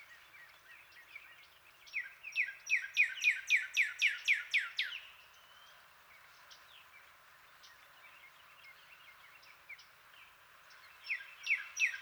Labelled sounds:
Northern Cardinal (Cardinalis cardinalis)
- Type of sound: song